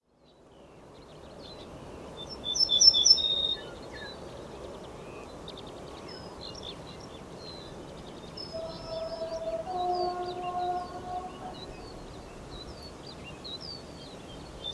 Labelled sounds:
Ortolan Bunting (Emberiza hortulana)
- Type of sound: song
- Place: Szczodre/Dobroszów Oleśnicki, Wrocławski County, Lower Silesian Voivodeship, Poland
- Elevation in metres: 140
- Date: 2013-05-18 08:30